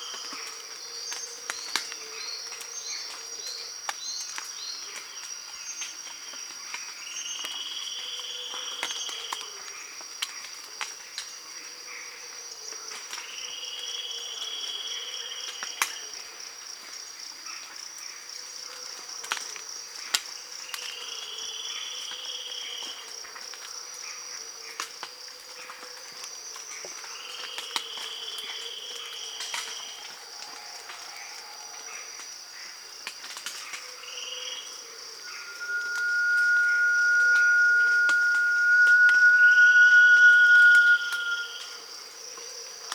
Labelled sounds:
Brazilian Tinamou (Crypturellus strigulosus)
- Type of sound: song